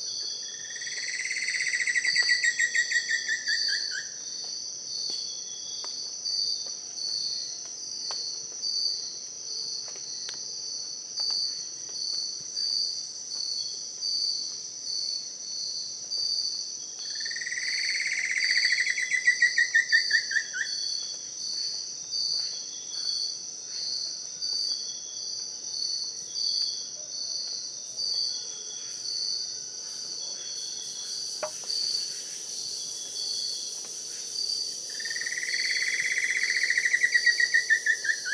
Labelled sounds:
Buff-throated Woodcreeper (Xiphorhynchus guttatus)
- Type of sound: song